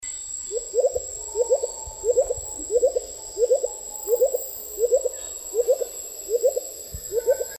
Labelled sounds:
Claret-breasted Fruit Dove (Ptilinopus viridis)
- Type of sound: song
- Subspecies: geelvinkianus
- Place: Biak Island, Papua, Indonesia
- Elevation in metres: 100
- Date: 2008-07-30 08:24